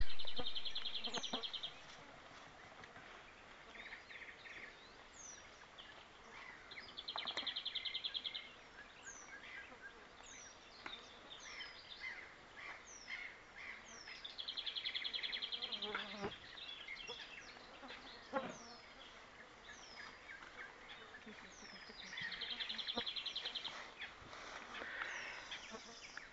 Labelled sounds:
Lesser Whitethroat (Sylvia curruca)
- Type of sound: song
- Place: Alatyr, Russian Federation
- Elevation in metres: 80
- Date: 2013-06-08 08:30